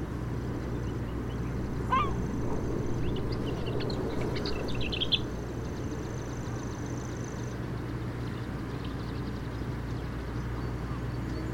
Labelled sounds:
Lesser Whitethroat (Curruca curruca)